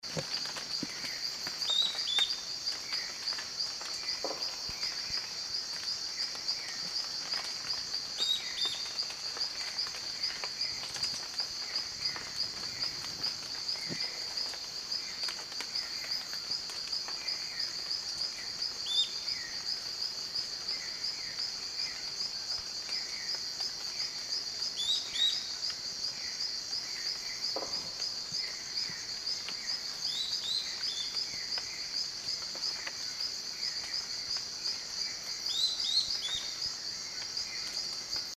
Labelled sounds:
Wedge-billed Woodcreeper (Glyphorynchus spirurus)
- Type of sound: call
- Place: Maues, state of Amazonas, Brazil
- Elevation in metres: 100
- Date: 2009-03-03 08:00